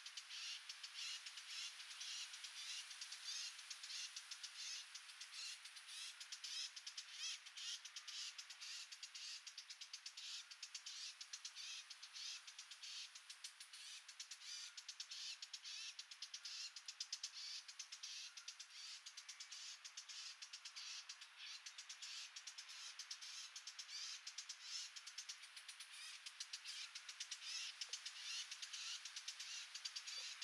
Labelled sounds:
Eurasian Blackcap (Sylvia atricapilla)